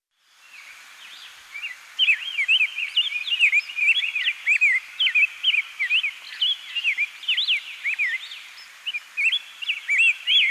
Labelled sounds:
Golden Grosbeak (Pheucticus chrysogaster)
- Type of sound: song
- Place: Balsas area, Amazonas, Peru
- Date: 2008-01-08 07:30
- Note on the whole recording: ID certainty 95%. (Archiv. tape 527 side A track 119 seq. A)